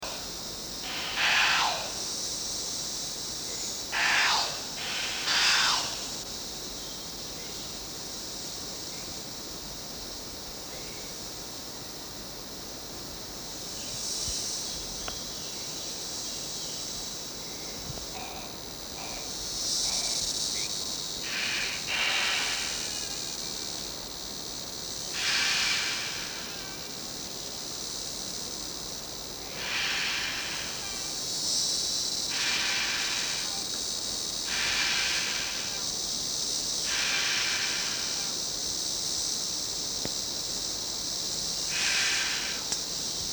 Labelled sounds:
Buff-headed Coucal (Centropus milo)
- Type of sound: call
- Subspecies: albidiventris
- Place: Koriovuku, Ranongga, Solomon Islands
- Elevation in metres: 20
- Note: co-ordinates approximate. a pair with juv